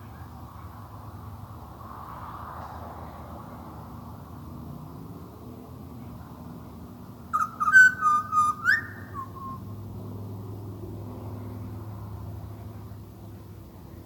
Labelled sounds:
Pied Butcherbird (Cracticus nigrogularis)
- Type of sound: dawn song